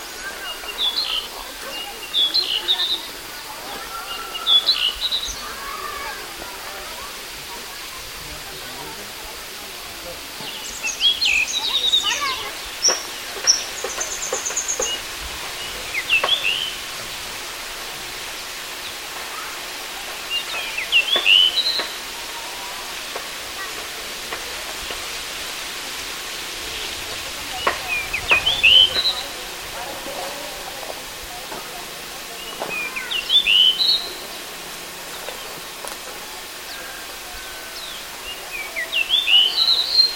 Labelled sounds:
Pied Bush Chat (Saxicola caprata)
- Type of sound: song
- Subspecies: fruticola
- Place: Apui, Alor, Indonesia
- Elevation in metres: 1100
- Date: 2014-10-10 09:30